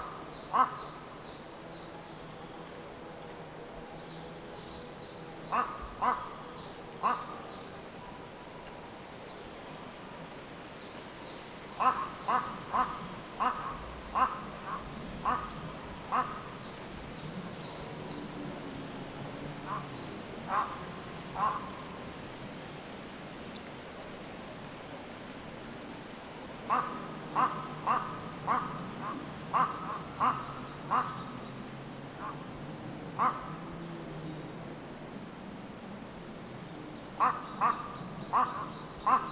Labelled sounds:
Northern Raven (Corvus corax)
- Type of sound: call